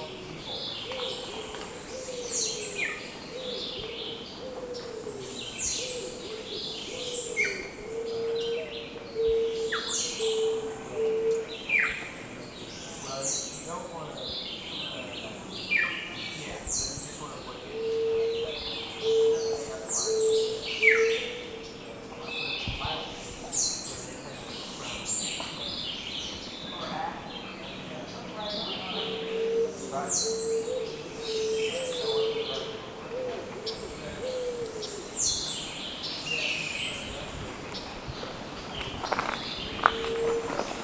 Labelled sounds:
Lesser Antillean Pewee (Contopus latirostris)